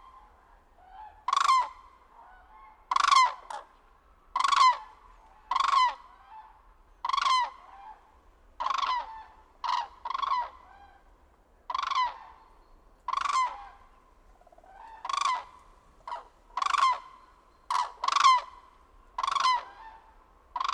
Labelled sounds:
Common Crane (Grus grus)